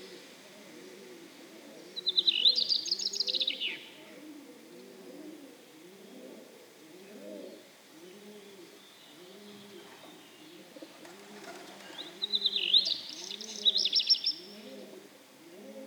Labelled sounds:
Common Redstart (Phoenicurus phoenicurus)